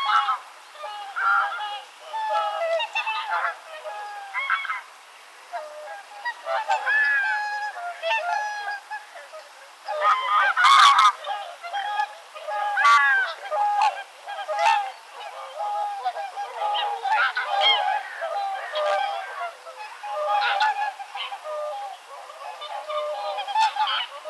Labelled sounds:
Whooper Swan (Cygnus cygnus)